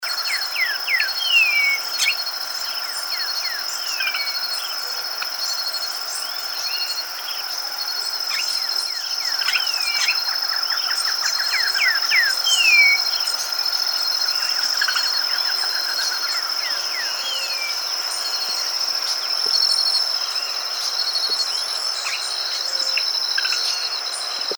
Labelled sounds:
Rusty-fronted Tody-Flycatcher (Poecilotriccus latirostris)
- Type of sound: call, dawn song
- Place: Iberia, Madre de Dios, Peru
- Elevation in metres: 300
- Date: 2011-11-15 05:00
- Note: Natural predawn song from an unseen bird perched in second growth by town